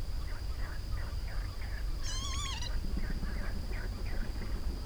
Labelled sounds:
Northern Lapwing (Vanellus vanellus)
- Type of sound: nocturnal flight call
- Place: Mas d'Agon, Camargue, France
- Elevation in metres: 0
- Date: 2023-07-23 23:00